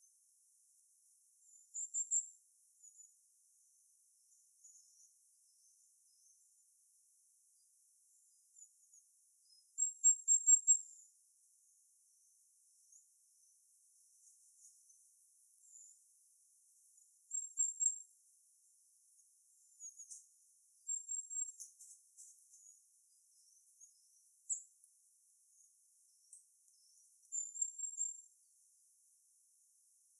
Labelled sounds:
Common Firecrest (Regulus ignicapilla)